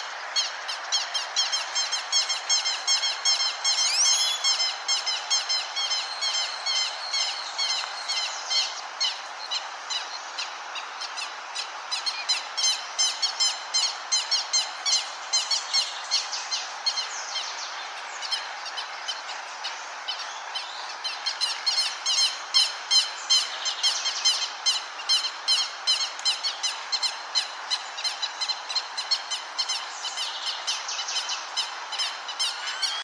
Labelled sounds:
Southern Lapwing (Vanellus chilensis)
- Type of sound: song